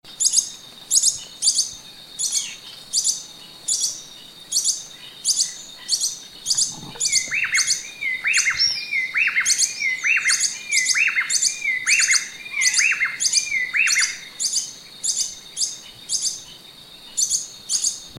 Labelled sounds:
Pallid Spinetail (Cranioleuca pallida)
- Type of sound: call
- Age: adult
- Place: Cachoeiro de Itapemirim, Espírito Santo, Brazil
- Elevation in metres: 90
- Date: 2019-06-21 09:30